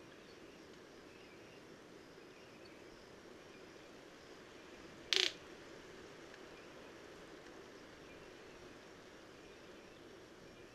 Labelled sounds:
Greater Roadrunner (Geococcyx californianus)
- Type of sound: bill rattle